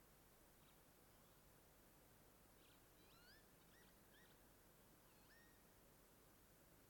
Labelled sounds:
Northern Lapwing (Vanellus vanellus)
- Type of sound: call, song
- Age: adult
- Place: Isle of Rum, Scotland, United Kingdom
- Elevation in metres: 10
- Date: 2021-03-17 04:00